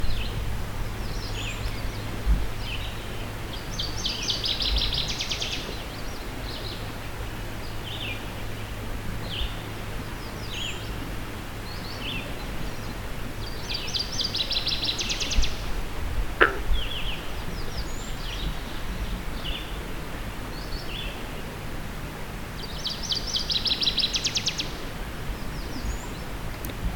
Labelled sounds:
Northern Waterthrush (Parkesia noveboracensis)
- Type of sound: song
- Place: Lot 42 (near Saint Peters Bay), Kings County, Prince Edward Island, Canada
- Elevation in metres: 40
- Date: 2019-06-29 08:18
- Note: Marshy area with pond. Singing 3 m up a dead snag. Same bird asXC484176